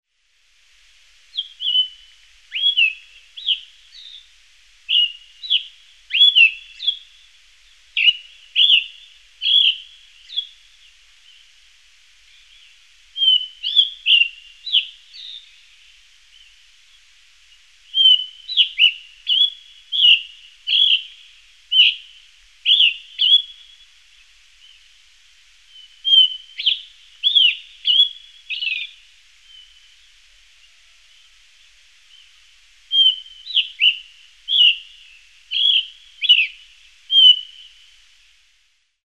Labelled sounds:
Austral Thrush (Turdus falcklandii)
- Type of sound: song
- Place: San Martin de Los Andes, Neuquen, Argentina